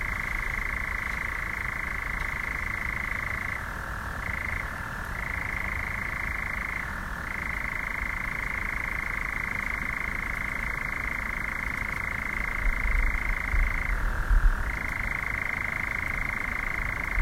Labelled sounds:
European Nightjar (Caprimulgus europaeus)
- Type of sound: song
- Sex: male
- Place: Bzenec, Hodonín, Jihomoravský kraj, Czech Republic
- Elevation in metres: 190
- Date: 2018-06-06 21:30